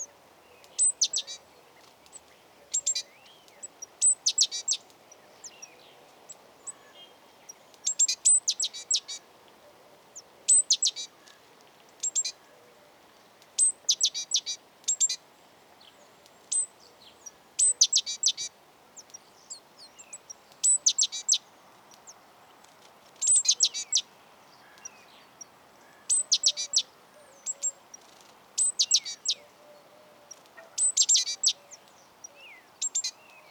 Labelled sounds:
Great Tit (Parus major)
- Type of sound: alarm call